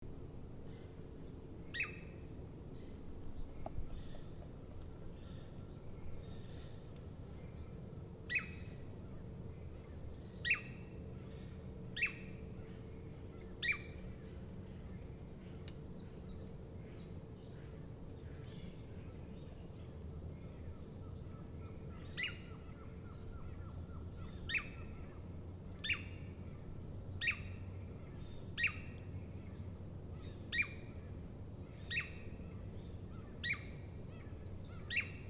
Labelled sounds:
Blue Manakin (Chiroxiphia caudata)
- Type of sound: call
- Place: Monte Alegre, Telêmaco Borba, Paraná, Brazil
- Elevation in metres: 850
- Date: 2013-07-13 06:30
- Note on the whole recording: FCF0888 - Fonoteca Casa da Floresta